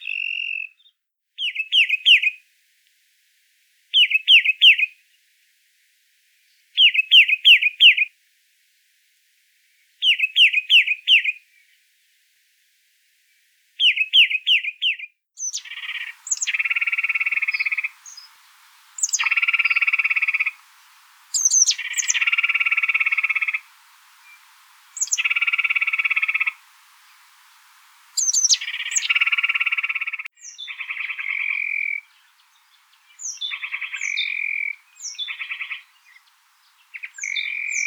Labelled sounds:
Ashy Tit (Melaniparus cinerascens)